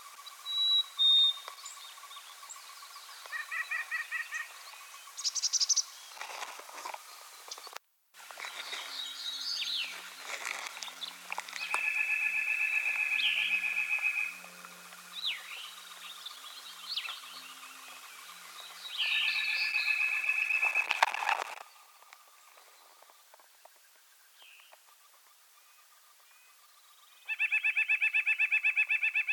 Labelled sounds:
White-breasted Nuthatch (Sitta carolinensis)
- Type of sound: call